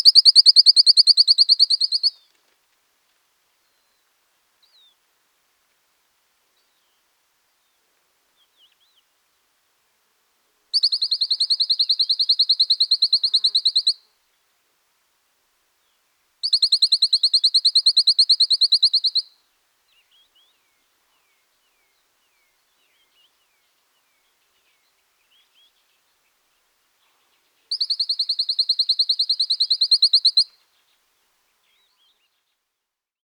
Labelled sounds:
Pleske's Ground Jay (Podoces pleskei)
- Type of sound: song